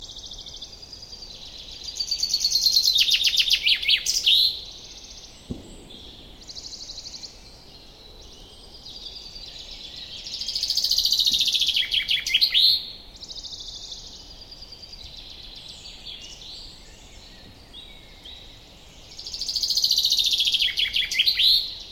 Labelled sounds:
Common Chaffinch (Fringilla coelebs)
- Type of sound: song
- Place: Vouillé, Vienne, Nouvelle-Aquitaine, France
- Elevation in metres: 140
- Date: 2017-05-08 08:00